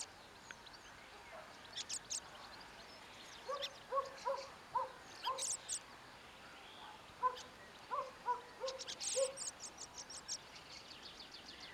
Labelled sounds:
Fieldfare (Turdus pilaris)
- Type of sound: begging call
- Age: juvenile
- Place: Toky, Pidvolochys'kyi district, Ternopil's'ka oblast, Ukraine
- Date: 2016-05-22 18:02